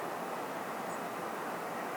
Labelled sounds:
European Robin (Erithacus rubecula)
- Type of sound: nocturnal flight call
- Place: Montpellier, Hérault, Occitanie, France
- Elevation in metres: 30
- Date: 2020-04-07 02:11